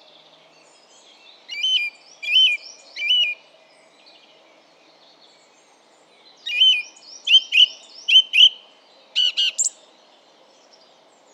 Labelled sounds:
Song Thrush (Turdus philomelos)
- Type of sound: song